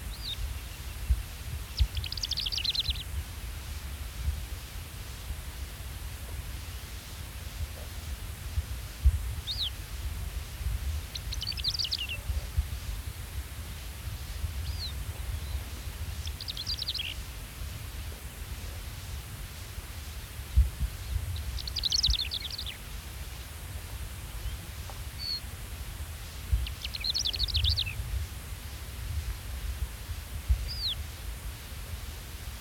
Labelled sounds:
Greater Short-toed Lark (Calandrella brachydactyla)
- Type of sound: song